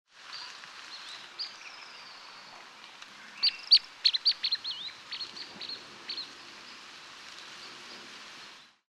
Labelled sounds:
Little Bee-eater (Merops pusillus)
- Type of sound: song
- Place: Escarpment road, Northern Province, Zambia
- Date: 2016-09-15 08:00